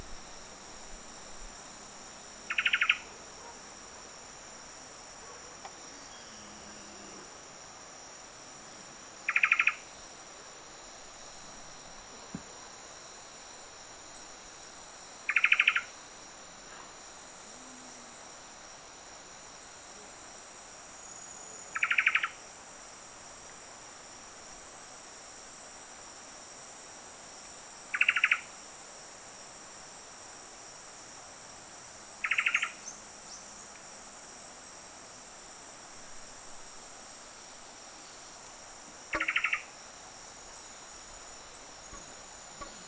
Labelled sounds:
Bay Wren (Cantorchilus nigricapillus)
- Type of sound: call
- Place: Reserva Natural Cañon del Río Claro “ El Refugio”, Antioquia, Colombia
- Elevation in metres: 350
- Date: 2012-09-06 08:00